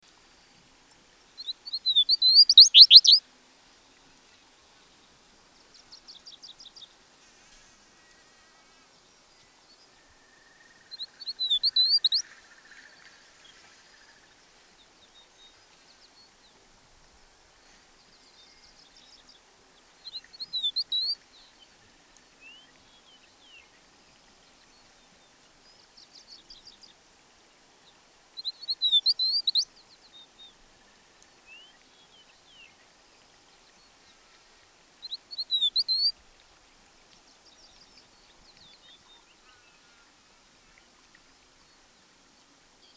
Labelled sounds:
Smith's Longspur (Calcarius pictus)
- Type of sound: song
- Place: Mile 13 ridge, Denali Highway, Valdez-Cordova Borough, Alaska, United States
- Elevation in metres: 1100
- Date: 2013-06-19 07:45
- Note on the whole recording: natural vocalization; song from the same male bird as in XC141000, singing from the top of a lupin about 80m from the mic